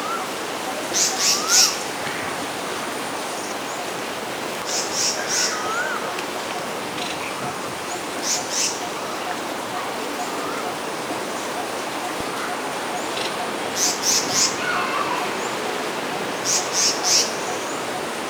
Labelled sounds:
Blyth's Paradise Flycatcher (Terpsiphone affinis)
- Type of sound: call
- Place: eBird hotspot: Rama IX Park (Suan Luang Rama IX), Thailand
- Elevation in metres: 0
- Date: 2024-02-25 16:00